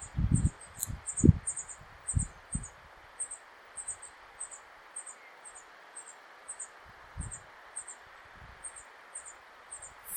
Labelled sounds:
Cirl Bunting (Emberiza cirlus)
- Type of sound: contact call
- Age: juvenile
- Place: Trgoviste (near Trgovište), Pčinja District, Vrazji kamen, Serbia
- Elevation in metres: 800
- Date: 2023-06-11 09:00
- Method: in the hand
- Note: family of juvenile - 5-6 birds. Outside the nest